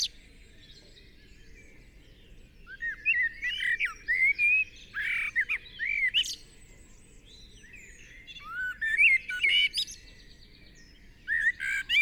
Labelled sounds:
Common Blackbird (Turdus merula)
- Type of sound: song
- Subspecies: merula
- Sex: male
- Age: adult
- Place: Ryedale District (near Helperthorpe), North Yorkshire, England, United Kingdom
- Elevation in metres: 80
- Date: 2020-04-14 06:25